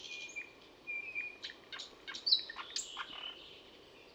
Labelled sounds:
Thrush Nightingale (Luscinia luscinia)
- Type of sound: song
- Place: Tähtvere Parish, Tartu maakond, Estonia
- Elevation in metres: 30
- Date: 2020-07-05 21:00